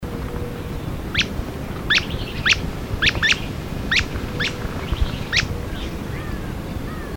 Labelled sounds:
Necklaced Spinetail (Synallaxis stictothorax)
- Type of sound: call
- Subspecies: stictothorax
- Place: Guayas: Colinas de Engunga, Ecuador
- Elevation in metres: 150
- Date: 1992-07-25 06:15